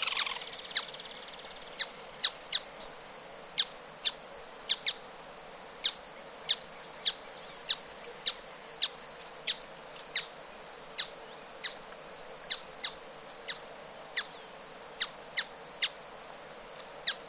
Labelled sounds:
Yellow-chinned Spinetail (Certhiaxis cinnamomeus)
- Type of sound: song